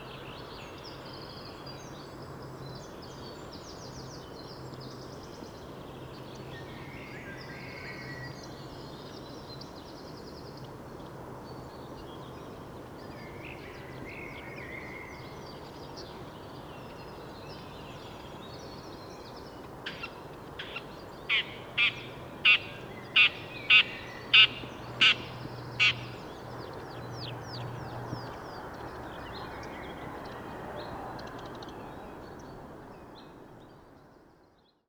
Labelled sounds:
Red-backed Shrike (Lanius collurio)